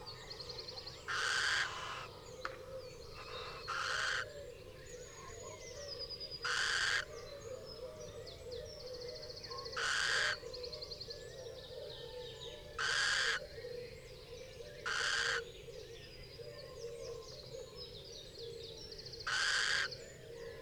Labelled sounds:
Little Owl (Athene noctua)
- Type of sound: call